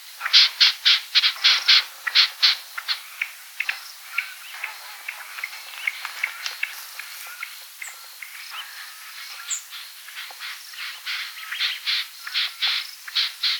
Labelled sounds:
Red-legged Partridge (Alectoris rufa)
- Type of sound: song
- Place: Meynes, Gard, Occitanie, France
- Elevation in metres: 70
- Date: 2017-04-12 20:00